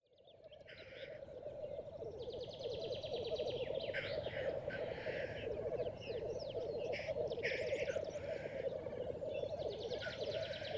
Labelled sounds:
Black Grouse (Lyrurus tetrix)
- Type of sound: ‘rookooing’ and hissing plus wing flapping
- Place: Sala Municipality, Västmanlands län, Sweden
- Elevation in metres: 70
- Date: 2018-04-27 04:00